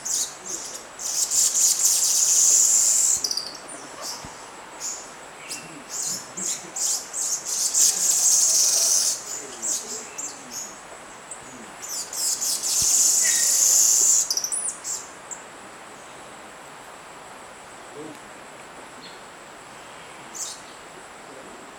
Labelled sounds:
Principe Weaver (Ploceus princeps)
- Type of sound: song
- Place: Santo António, Pagué, Príncipe, Sao Tome
- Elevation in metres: 170
- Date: 2016-07-26 13:45
- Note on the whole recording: Bela Vista area (along a trail a few kms south of Santo Antonio)